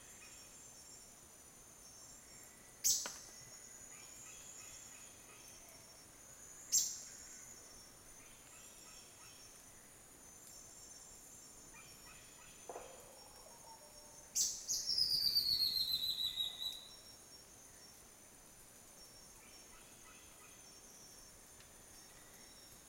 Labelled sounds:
Short-billed Leaftosser (Sclerurus rufigularis)